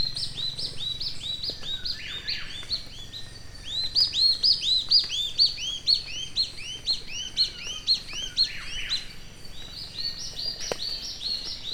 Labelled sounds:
Spot-backed Antbird (Hylophylax naevius)
- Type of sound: song
- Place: CICRA, Madre de Dios, PE, Bolivia
- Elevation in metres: 350
- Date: 2006-08-18 06:15
- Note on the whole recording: track T996. Habitat: Streamside terra firme. Weather: Overcast. Perch height: 1m. Distance to observer: 10m. Id-ed by: Voice. Sex of main vocalizer: Pair. Number vocalizing: 2